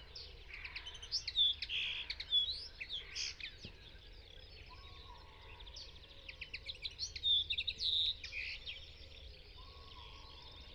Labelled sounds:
Common Linnet (Linaria cannabina)
- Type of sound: song